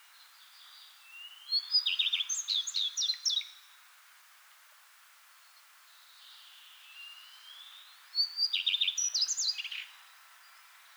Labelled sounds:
Common Redstart (Phoenicurus phoenicurus)
- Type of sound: song
- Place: Rochegude, Drôme, Auvergne-Rhône-Alpes, France
- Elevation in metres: 140
- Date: 2019-05-09 09:00
- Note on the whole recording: Bird singing from a cypress tree overlooking the main quad of the castle of Rochegude, acting as a sound box. Lots of other Common Redstarts and Black Redstarts in the vicinity. Distance: <10m Edits: -24dB high-pass filter at 1200Hz Equipment: Sennheiser ME66/K6, Rycote Windjammer, Tascam DR-05